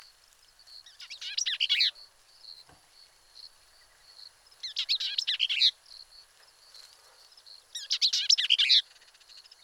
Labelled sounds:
Bell's Vireo (Vireo bellii)
- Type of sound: song
- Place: Privanzas Los Mochis Ahome, Sinaloa, Mexico
- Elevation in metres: 10
- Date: 2019-08-03 08:30